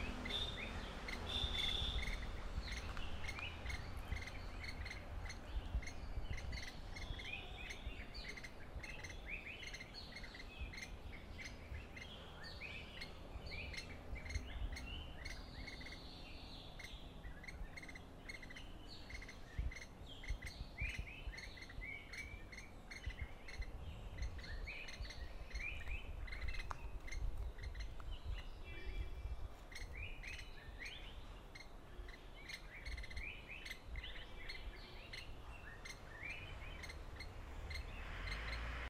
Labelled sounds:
Palani Laughingthrush (Montecincla fairbanki)
- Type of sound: call